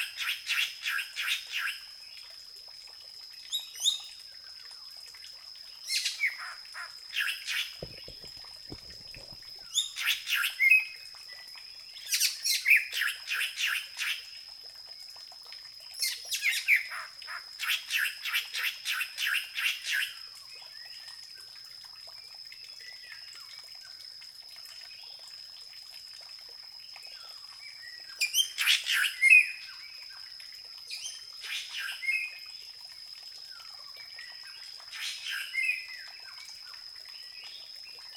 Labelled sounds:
Greater Racket-tailed Drongo (Dicrurus paradiseus)
- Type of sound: call